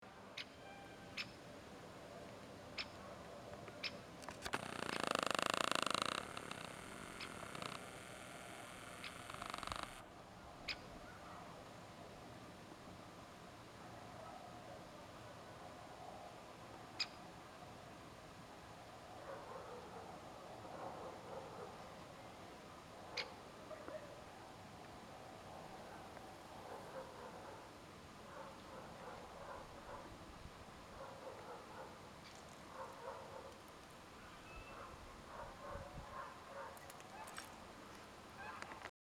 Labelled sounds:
Great Spotted Woodpecker (Dendrocopos major)
- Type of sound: call
- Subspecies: major
- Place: Toky, Pidvolochys'kyi district, Ternopil's'ka oblast, Ukraine
- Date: 2017-02-11 11:14